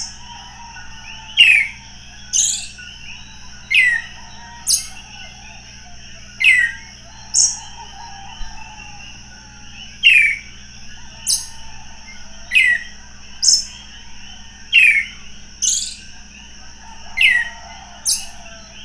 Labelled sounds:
Red-legged Thrush (Turdus plumbeus)
- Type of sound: song